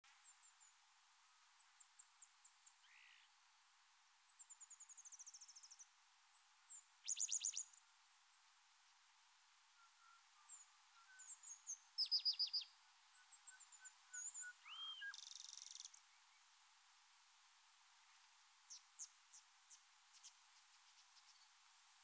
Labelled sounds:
Striated Grasswren (Amytornis striatus)
- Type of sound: song
- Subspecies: whitei
- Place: Corruna Downs, Shire of East Pilbara, Western Australia, Australia
- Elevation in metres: 420
- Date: 2014-03-01 08:00
- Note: Singing adult male bird perched on a rock exposure overlooking a valley. Bird observed each morning singing from same perch at roughly the same time for the following week. Recorded with a Zoom H2n field recorder 12 bit WAV 48khz sample rate. sub 800hz frequencies filtered out to remove wind noise. File seems to have degraded in MP3 conversion. (Why doesn't xenocanto allow WAV files?!)